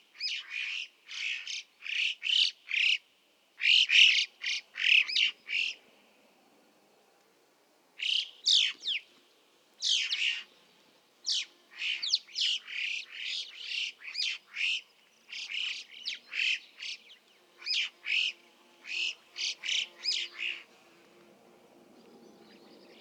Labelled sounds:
Alpine Chough (Pyrrhocorax graculus)
- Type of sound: alarm call, call, interaction calls
- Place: Arrondissement de Grenoble (near Villard-de-Lans), Isere, Auvergne-Rhône-Alpes, France
- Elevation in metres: 1900
- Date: 2022-05-27 08:00